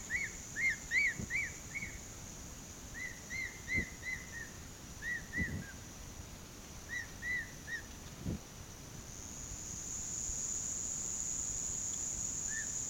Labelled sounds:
Ornate Hawk-Eagle (Spizaetus ornatus)
- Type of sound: song